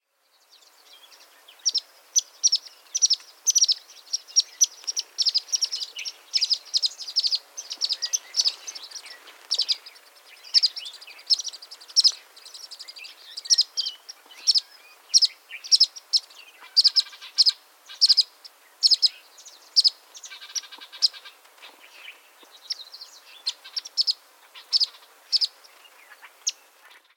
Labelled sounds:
African Silverbill (Euodice cantans)
- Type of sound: call
- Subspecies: orientalis
- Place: Ayn Hamran, Dhofar Governorate, Oman
- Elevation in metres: 110
- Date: 2017-11-25 06:35
- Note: About ten birds calling from the top of a tree. Recording equipment : Olympus LS-12 + Sennheiser ME66 Sound editing : Light high pass filtering (1000Hz) with Audacity